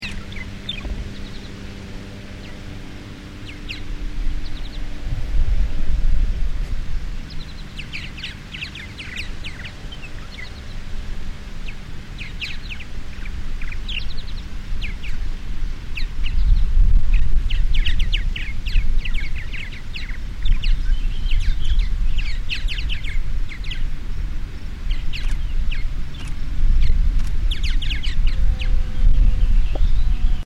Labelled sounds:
Purple Martin (Progne subis)
- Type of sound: song
- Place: Sherwood Island State Park, Westport, Fairfield County, Connecticut, United States
- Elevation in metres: 10
- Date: 2014-06-21 10:00